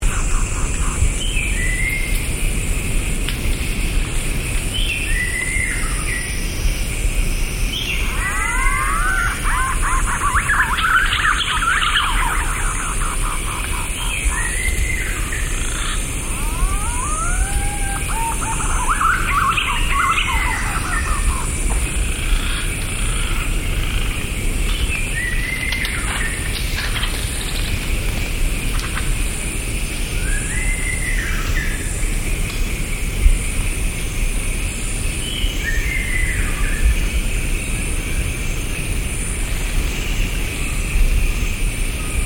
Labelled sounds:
Pink-necked Green Pigeon (Treron vernans)
- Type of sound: call, song, song/call/wing beats
- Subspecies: griseicapilla
- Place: Panaitan I, Banten, Java, Indonesia
- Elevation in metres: 40
- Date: 1986-06-16 17:10